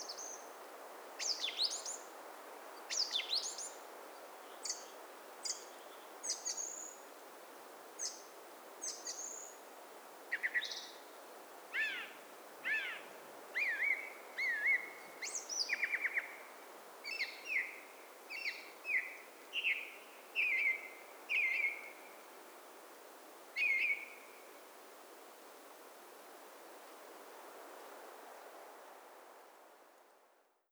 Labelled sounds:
Song Thrush (Turdus philomelos)
- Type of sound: song